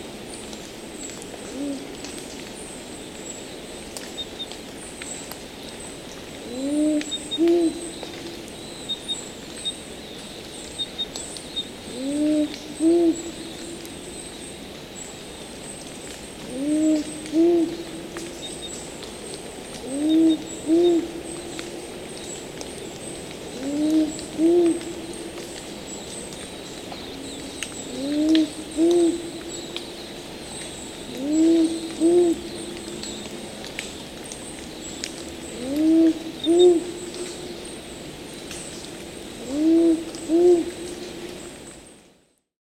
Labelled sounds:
Powerful Owl (Ninox strenua)
- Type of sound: song